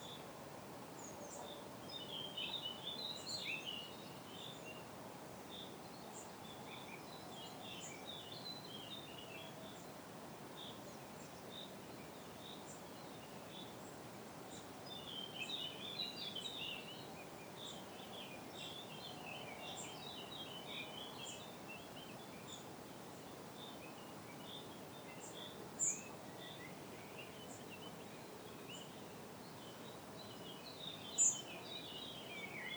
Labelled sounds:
Spotted Flycatcher (Muscicapa striata)